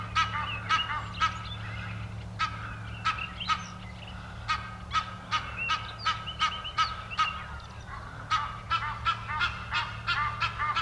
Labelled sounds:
Egyptian Goose (Alopochen aegyptiaca)
- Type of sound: call
- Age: adult
- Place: dam at Popular clump, Seven Dams, Bloemfontein, Free State, South Africa
- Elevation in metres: 1400
- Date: 2023-06-04 07:30
- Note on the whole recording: Possibly male calling from branch of large tree